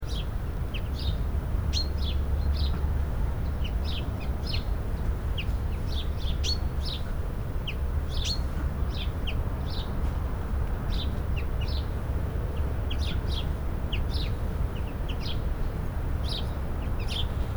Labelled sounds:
House Sparrow (Passer domesticus)
- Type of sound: call
- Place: Pinneberg (near Helgoland), Schleswig-Holstein, Germany
- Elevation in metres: 20
- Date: 2019-10-09 07:45